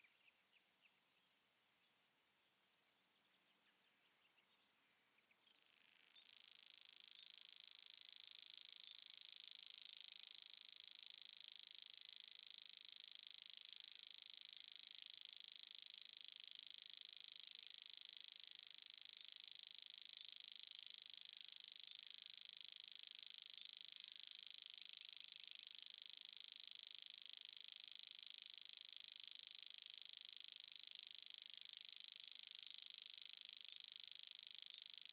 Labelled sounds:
Common Grasshopper Warbler (Locustella naevia)
- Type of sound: song
- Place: Bernissart, Hainaut, Wallonie, Belgium
- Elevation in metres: 20
- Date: 2020-04-17 10:00